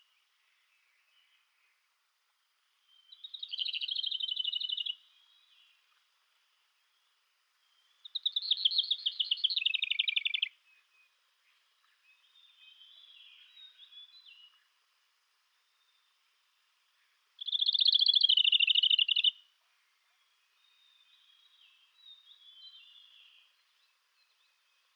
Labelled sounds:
Rufous-tailed Robin (Larvivora sibilans)
- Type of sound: song